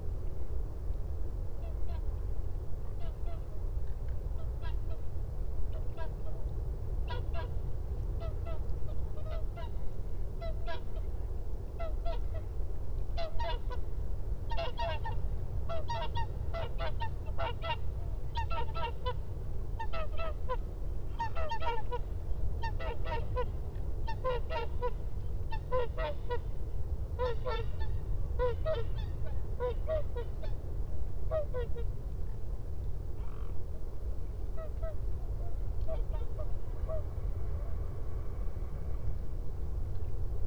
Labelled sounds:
Whooper Swan (Cygnus cygnus)
- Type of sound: call
- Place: Tacumshin Lake (East End), County Wexford, Ireland
- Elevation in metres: 0
- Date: 2024-01-06 23:30